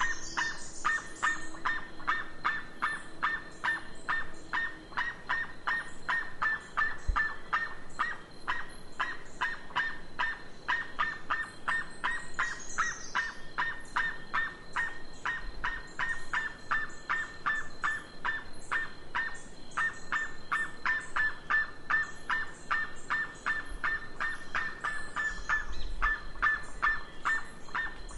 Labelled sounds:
Cauca Guan (Penelope perspicax)
- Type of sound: call